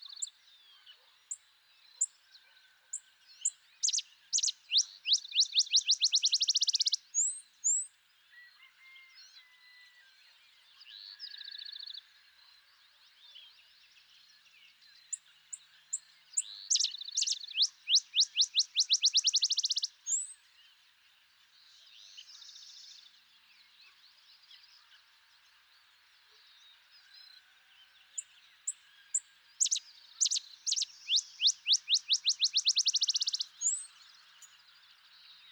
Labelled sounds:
Botteri's Sparrow (Peucaea botterii)
- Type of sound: song